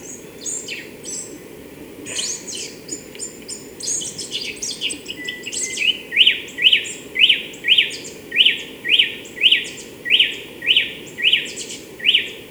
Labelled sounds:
Ochre-breasted Tanager (Chlorothraupis stolzmanni)
- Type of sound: song